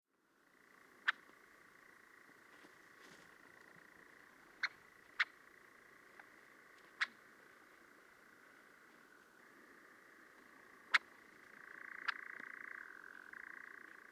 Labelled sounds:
European Nightjar (Caprimulgus europaeus)
- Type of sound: alarm call, song
- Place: Lagåsen breviksvägen, Tibro Västra Götalands län, Sweden
- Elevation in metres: 190
- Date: 2018-06-27 23:58